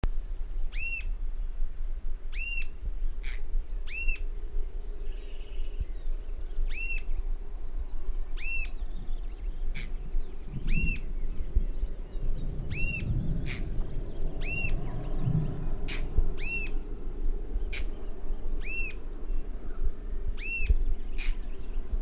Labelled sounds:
Rufous-tailed Jacamar (Galbula ruficauda)
- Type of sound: call
- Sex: male
- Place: Itaituba, Para, Brazil
- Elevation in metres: 180
- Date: 2011-12-03 09:30